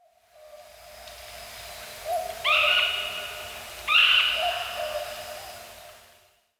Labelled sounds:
Australian Owlet-nightjar (Aegotheles cristatus)
- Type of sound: call
- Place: Dharug National Park (near Gunderman), New South Wales, Australia
- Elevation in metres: 220
- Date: 2013-10-22 02:00
- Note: Higher-pitched calls